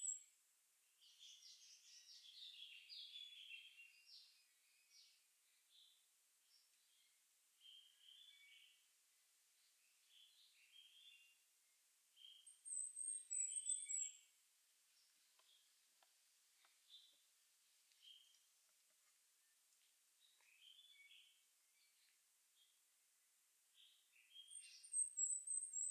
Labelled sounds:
Chestnut-crowned Warbler (Phylloscopus castaniceps)
- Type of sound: song